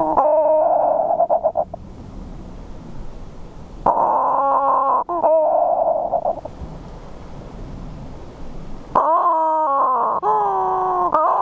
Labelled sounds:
Yelkouan Shearwater (Puffinus yelkouan)
- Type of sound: song